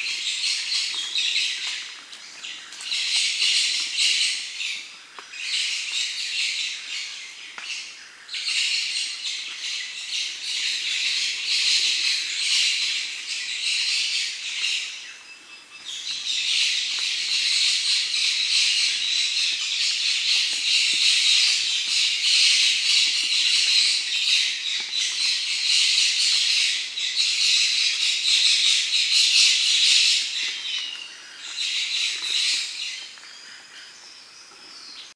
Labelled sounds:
Maroon-bellied Parakeet (Pyrrhura frontalis)
- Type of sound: call